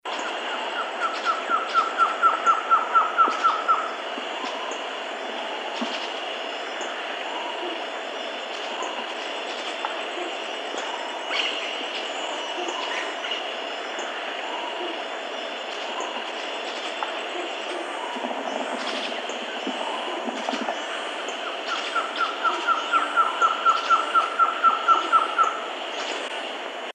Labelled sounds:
Green-backed Trogon (Trogon viridis)
- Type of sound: song
- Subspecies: viridis
- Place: PNN Amacaycau, Leticia, Amazonas, Colombia
- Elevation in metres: 110